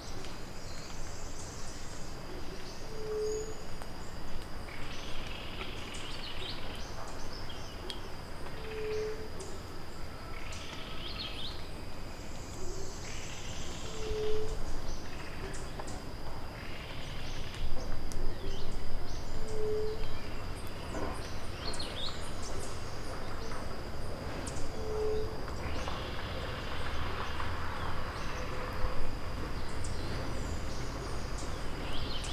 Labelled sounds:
Pallid Dove (Leptotila pallida)
- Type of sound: song